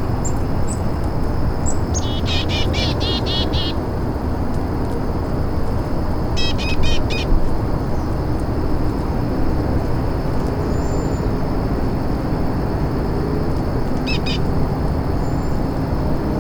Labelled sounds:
Black-capped Chickadee (Poecile atricapillus)